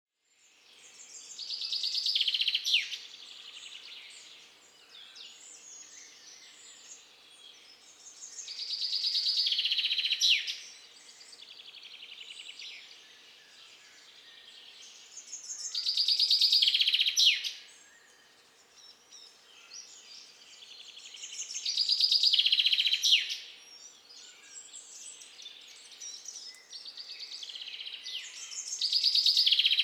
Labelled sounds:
Common Chaffinch (Fringilla coelebs)
- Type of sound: song
- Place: Velyki Berehy, Berehivs'kyi district, Zakarpattia Oblast, Ukraine
- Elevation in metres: 130
- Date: 2023-04-28 14:50